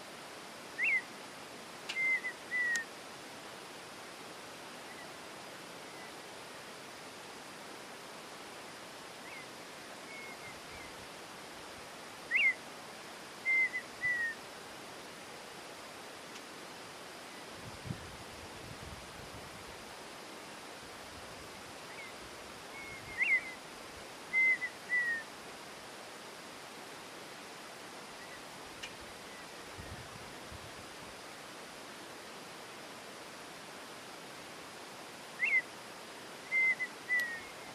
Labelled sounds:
Red-winged Tinamou (Rhynchotus rufescens)
- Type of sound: song
- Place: São Roque de Minas, Minas Gerais, Brazil
- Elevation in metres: 850
- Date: 2013-05-08 18:00